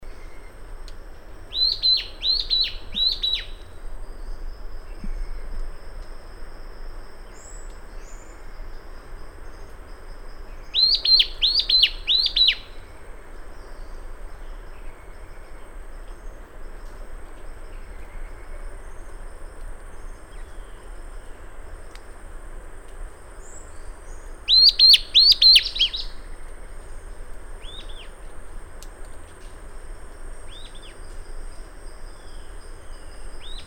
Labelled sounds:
Dot-backed Antbird (Hylophylax punctulatus)
- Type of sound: song
- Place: Cristalino Jungle Lodge, MT, Brazil
- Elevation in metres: 260
- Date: 2003-11-26 09:08